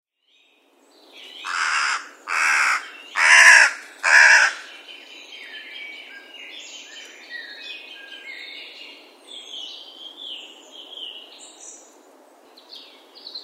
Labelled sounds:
Carrion Crow (Corvus corone)
- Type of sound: call
- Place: Clingendael Sterrebos e.o, Wassenaar, ZH, Netherlands
- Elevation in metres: 0
- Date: 2013-05-30 21:15
- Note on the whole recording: Two or three birds in trees. I don't know what was happening but the calling and quarreling lasted for over 15 minutes. There are also various very soft calls. Recording distance c. 15-20m. [52.100, 4.335]